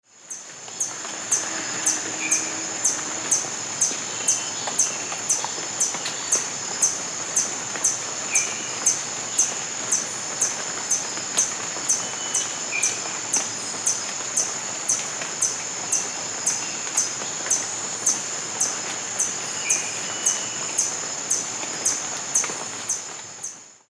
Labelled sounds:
Crowned Woodnymph (Thalurania colombica)
- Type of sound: calls of perched male
- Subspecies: verticeps
- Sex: male
- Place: Esmeraldas: Agua Blanca, Río Chimbagal, Ecuador
- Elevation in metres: 90
- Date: 2001-05-22